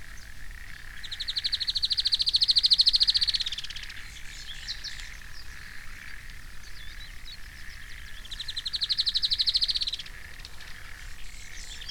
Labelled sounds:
Long-tailed Cinclodes (Cinclodes pabsti)
- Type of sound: ID certainty 100%. (Archiv. tape 380 side A track 17 seq. A)